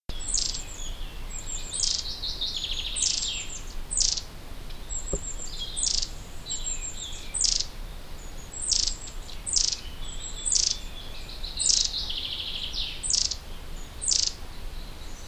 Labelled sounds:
Long-tailed Tit (Aegithalos caudatus)
- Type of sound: alarm call
- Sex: female, male
- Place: Biscarrosse, Landes, Aquitaine, France
- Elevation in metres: 20
- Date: 2015-05-19 11:30
- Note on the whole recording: Two adults were very excited above our heads while uttering these calls and hopping from branch to branch. They were probably near their nest-site and we disturbed them as we were walking on the track. We can hear the tiny calls in the background, probably coming from the nest. Edge of pine forest along a canal between two lakes. Thick vegetation